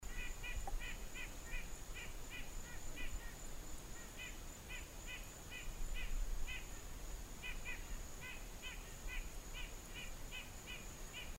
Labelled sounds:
White-breasted Nuthatch (Sitta carolinensis)
- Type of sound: call, song
- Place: Bandy Creek Campground, United States
- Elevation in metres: 480
- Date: 2015-07-28 17:30